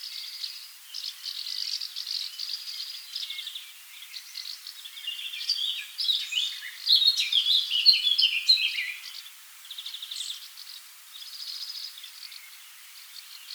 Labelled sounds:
Eurasian Blackcap (Sylvia atricapilla)
- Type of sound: song